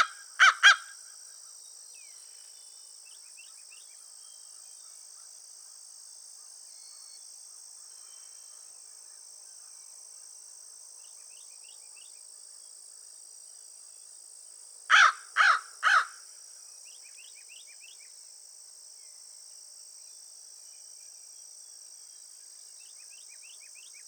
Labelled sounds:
American Crow (Corvus brachyrhynchos)
- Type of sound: call